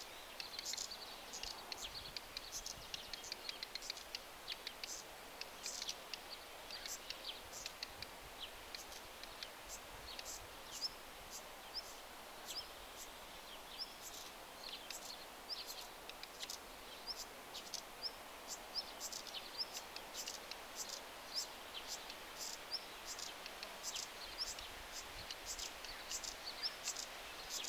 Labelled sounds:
Black Redstart (Phoenicurus ochruros)
- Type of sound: alarm call